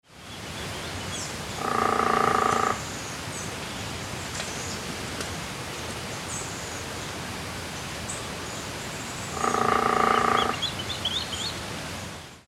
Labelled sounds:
Smoky-brown Woodpecker (Leuconotopicus fumigatus)
- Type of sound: drumming
- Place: Argentina Jujuy: PN Calilegua, Argentina
- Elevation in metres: 1500
- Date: 2000-02-02 09:15